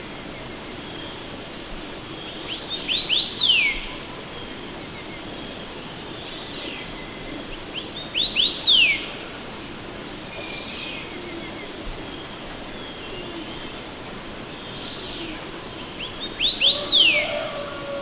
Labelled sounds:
White-eared Sibia (Heterophasia auricularis)
- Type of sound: song